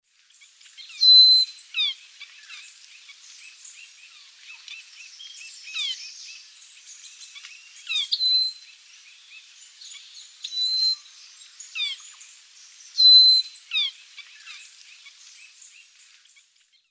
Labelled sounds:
Chestnut-breasted Chlorophonia (Chlorophonia pyrrhophrys)
- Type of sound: call, song
- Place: Napo: 'Cabañas San Isidro', 1-2 km SW Cosanga, Ecuador
- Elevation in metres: 2050